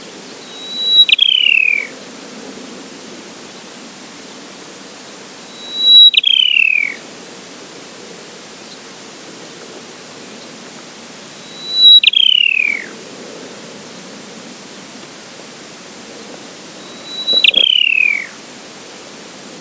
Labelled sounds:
African Rock Pipit (Anthus crenatus)
- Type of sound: male and female respond to playback, come closby. show breeding display behavio
- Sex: female, male
- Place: Wapadsbergpass, Graaff-reinet, Eastern Cape, South Africa
- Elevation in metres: 1700
- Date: 2016-10-15 07:00